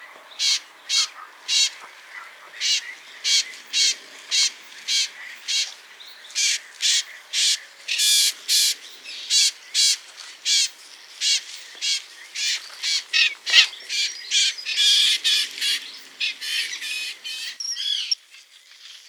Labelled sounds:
Eurasian Reed Warbler (Acrocephalus scirpaceus)
- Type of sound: begging call, call
- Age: juvenile
- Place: Vauvert, Gard, Occitanie, France
- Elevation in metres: 0
- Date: 2017-07-29 08:00
- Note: recently fledged young